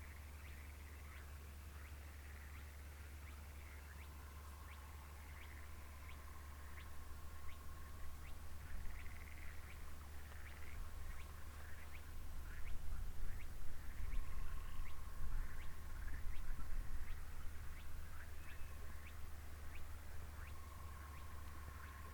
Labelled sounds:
Spotted Crake (Porzana porzana)
- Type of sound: song